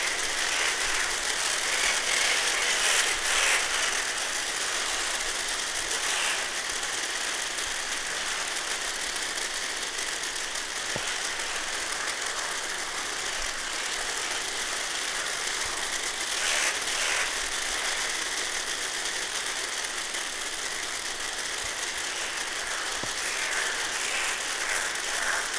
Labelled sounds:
Oilbird (Steatornis caripensis)
- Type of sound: call, flight call
- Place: Cueva de Las Lechuzas, Tingo Maria, Peru
- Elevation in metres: 700
- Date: 2018-03-16 20:30